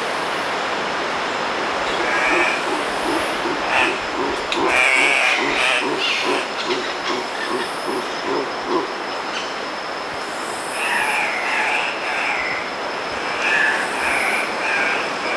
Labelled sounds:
Andean Cock-of-the-rock (Rupicola peruvianus)